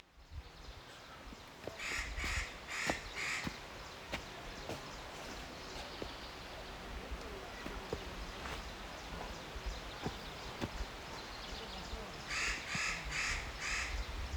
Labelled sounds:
Spotted Nutcracker (Nucifraga caryocatactes)
- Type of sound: call
- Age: adult
- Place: Tuoliang Scenic Spot, China
- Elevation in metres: 1800
- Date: 2022-07-14 12:19